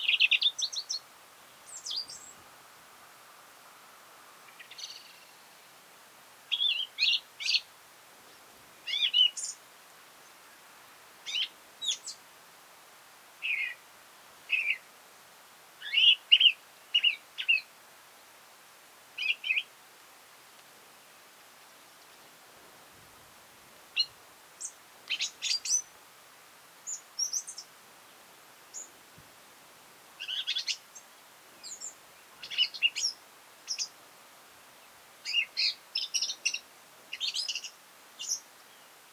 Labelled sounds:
Song Thrush (Turdus philomelos)
- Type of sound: song